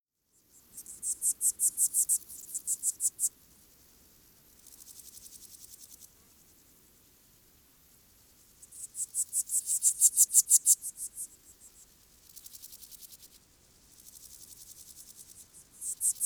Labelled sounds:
Mieg's Saddle Bush-cricket (Neocallicrania miegii)
- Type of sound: calling song
- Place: Monton de Trigo, Segovia, Castilla y León, Spain
- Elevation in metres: 2000
- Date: 2017-07-14 18:15